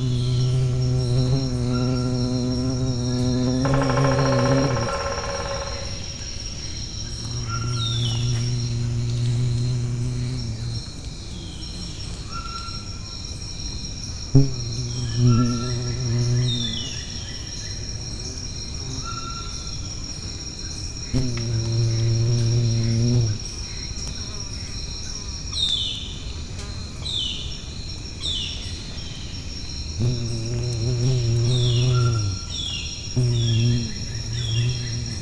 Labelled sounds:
White-browed Hawk (Leucopternis kuhli)
- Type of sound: song